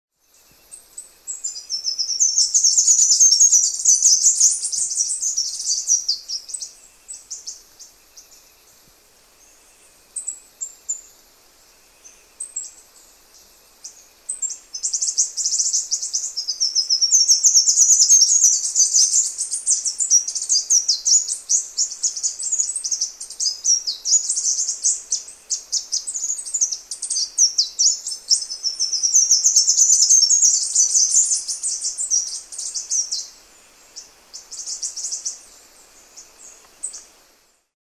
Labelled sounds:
Three-striped Warbler (Basileuterus tristriatus)
- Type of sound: song
- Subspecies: bessereri
- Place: Colonia Tovar area, Aragua, Venezuela
- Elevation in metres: 1800
- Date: 1997-07-19 06:30
- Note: ID certainty 100%. (Archiv. tape 61 side A track 26 seq. B)